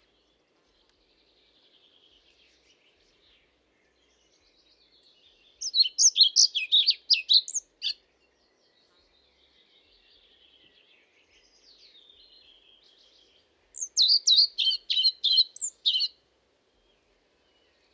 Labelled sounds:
European Pied Flycatcher (Ficedula hypoleuca)
- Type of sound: song